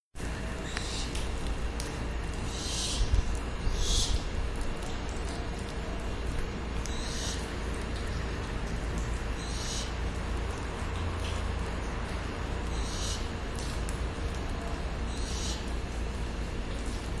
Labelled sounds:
American Barn Owl (Tyto furcata)
- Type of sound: call
- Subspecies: furcata
- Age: juvenile
- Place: Natal, Natal, Rio Grande do Norte, Brazil
- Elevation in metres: 90
- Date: 2018-03-29 22:46
- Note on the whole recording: Filhote(s) de Tyto furcata vocalizando no ninho, que foi feito em uma caixa de ar-condicionado no último andar de um prédio de três andares, em um condomínio residencial. Segundo um morador, os filhotes já são escutados há vários dias, e os pais são frequentemente vistos. Cerca de 30 minutos após essa gravação, um dos pais pousou rapidamente no local, talvez para deixar alguma presa, e logo em seguida voou